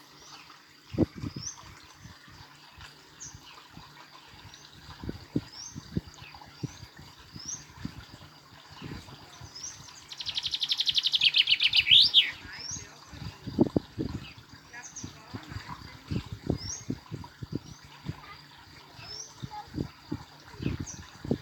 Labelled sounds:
Grey Wagtail (Motacilla cinerea)
- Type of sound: alarm call, call
- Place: Rodersdorf, Dorneck, Solothurn, Switzerland
- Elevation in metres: 360
- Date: 2020-04-26 16:30
- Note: calls in the vicinity of the nest